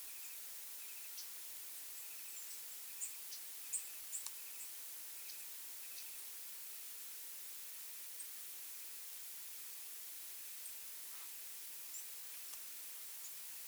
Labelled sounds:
Yellow-scarfed Tanager (Iridosornis reinhardti)
- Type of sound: call